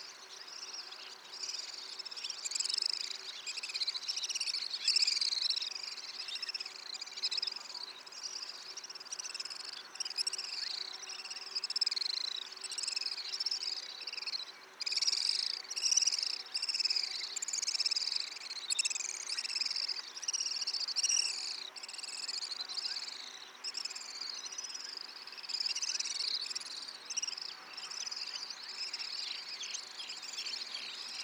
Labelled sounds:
House Swift (Apus nipalensis)
- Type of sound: call